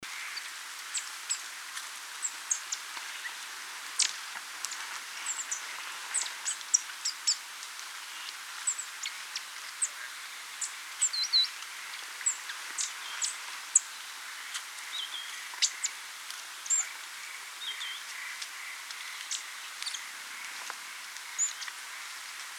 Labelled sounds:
Rufous-fronted Bushtit (Aegithalos iouschistos)
- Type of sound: call, feeding contact calls
- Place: Chele La, Haa, Bhutan
- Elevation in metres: 3800
- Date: 2019-11-18 10:49